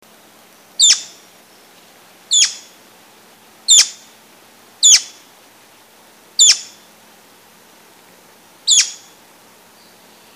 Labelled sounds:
Buff-browed Foliage-gleaner (Syndactyla rufosuperciliata)
- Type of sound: call
- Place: Fazenda Cerro das Flores, Bocaiúva do Sul, PR, Brazil
- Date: 2008-08-26